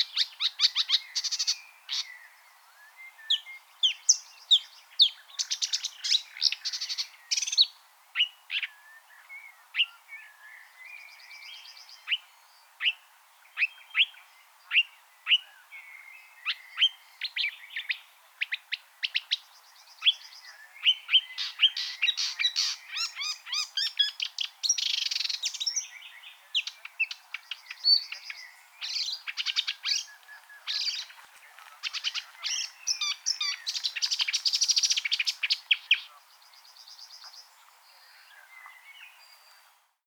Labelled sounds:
Marsh Warbler (Acrocephalus palustris)
- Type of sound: song